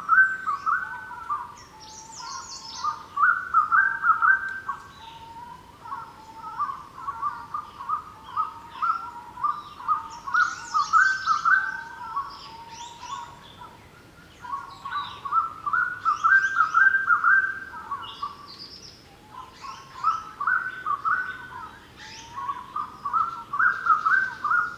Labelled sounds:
Striated Laughingthrush (Grammatoptila striata)
- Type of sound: song
- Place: Shivapuri National Park, Kathmandu, Bagmati Province, Nepal
- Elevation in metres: 2400
- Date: 2023-03-14 07:30